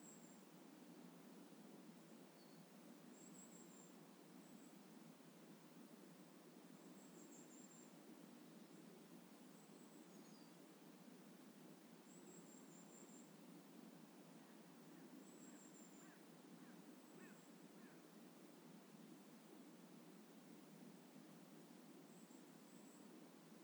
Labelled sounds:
Goldcrest (Regulus regulus)
- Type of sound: call